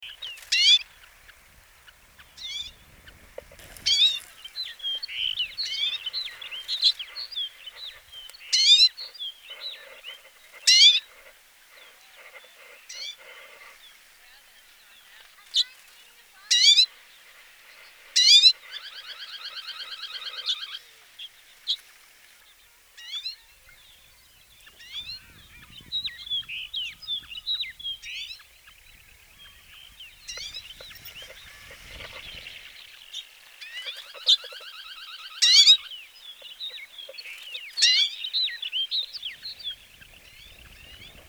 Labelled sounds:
Arctic Redpoll (Acanthis hornemanni)
- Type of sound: call
- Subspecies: exilipes
- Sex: male
- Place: Point Barrow (base of) North Slope, Alaska, United States
- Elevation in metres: 0
- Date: 2015-06-15 14:50
- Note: Calling at a nest in a wooded structure c.2m off the ground